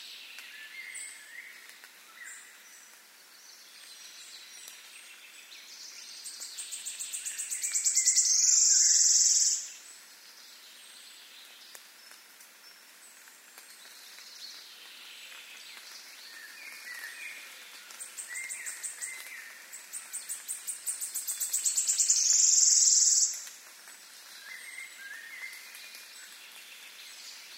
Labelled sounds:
Wood Warbler (Phylloscopus sibilatrix)
- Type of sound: song